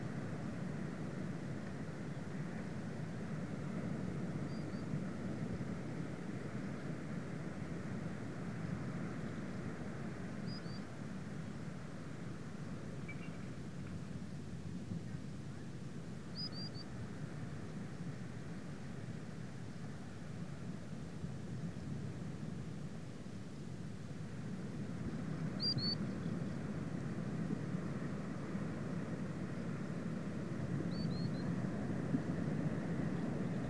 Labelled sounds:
Common Sandpiper (Actitis hypoleucos)
- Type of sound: nocturnal flight call
- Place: Ballyvoge, Cork, County Cork, Ireland
- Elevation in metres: 50
- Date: 2022-05-14 02:00